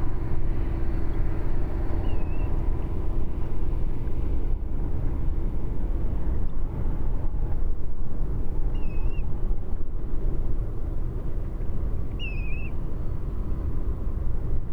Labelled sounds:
Grey Plover (Pluvialis squatarola)
- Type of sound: flight call
- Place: Nummer Een, Nummer Een (near Hoofdplaat), Sluis, Zeeland, Netherlands
- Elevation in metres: 0
- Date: 2023-12-17 11:00